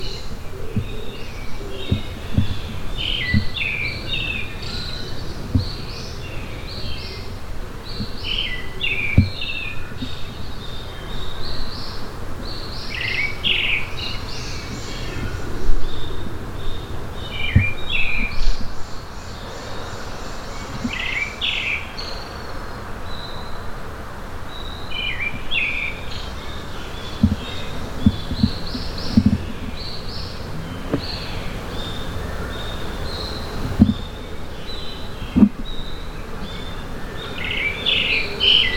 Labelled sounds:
Pale Thrush (Turdus pallidus)
- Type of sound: song
- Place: Hwasun, Jeollanam-do, South Korea
- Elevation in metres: 300
- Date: 2020-06-06 12:00